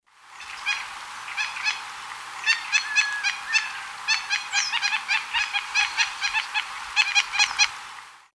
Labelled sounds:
Grey-breasted Mountain Toucan (Andigena hypoglauca)
- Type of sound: call
- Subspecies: lateralis
- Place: Loja: Cajanuma, Ecuador
- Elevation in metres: 2650